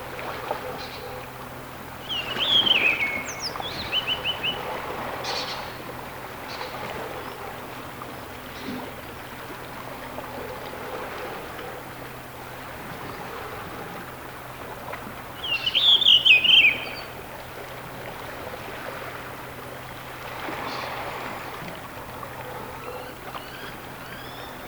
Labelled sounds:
Blue Rock Thrush (Monticola solitarius)
- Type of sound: call, song
- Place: Rhodes (near Lindos), Southern Aegean, Egeo, Greece
- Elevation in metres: 50
- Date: 2016-04-15 06:00
- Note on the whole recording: Blue Rock Thrush by the Sea